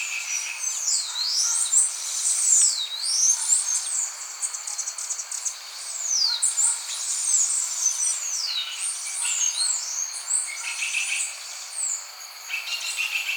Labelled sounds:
Bananaquit (Coereba flaveola)
- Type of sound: song